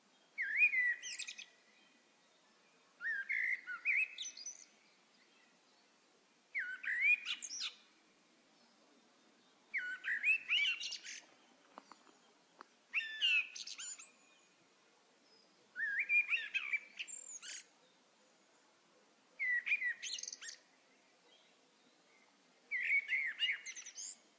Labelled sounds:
Common Blackbird (Turdus merula)
- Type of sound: song